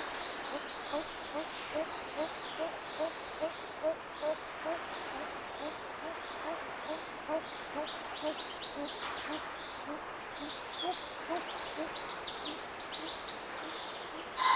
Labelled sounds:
Common Pheasant (Phasianus colchicus)